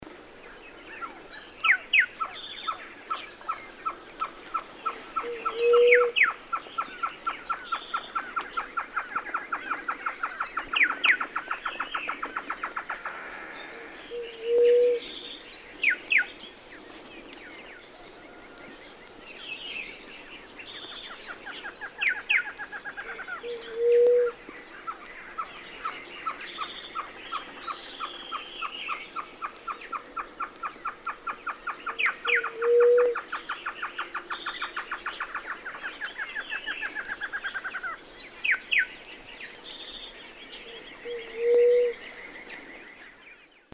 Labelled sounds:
White-tipped Dove (Leptotila verreauxi)
- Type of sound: Song
- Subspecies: brasiliensis
- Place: Roraima. Rio Uraricoera. Ferry on RR-319, Brazil
- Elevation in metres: 95
- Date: 2001-07-13 06:43
- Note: Track beside river on east side of ferry